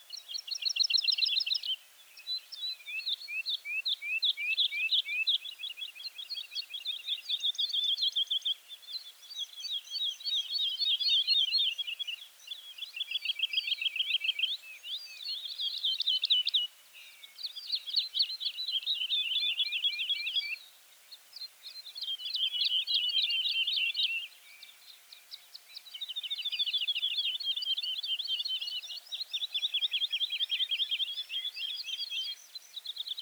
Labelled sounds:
Woodlark (Lullula arborea)
- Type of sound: song